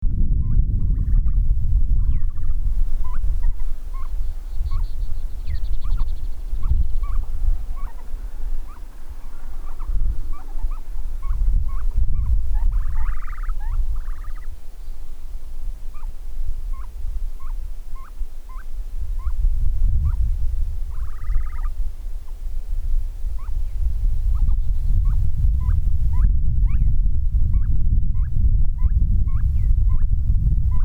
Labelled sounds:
Rufous-bellied Seedsnipe (Attagis gayi)
- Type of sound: call
- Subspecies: latreillii
- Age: adult
- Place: Napo: antennas above Papallacta Pass, Ecuador
- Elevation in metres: 4100
- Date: 2021-06-27 08:53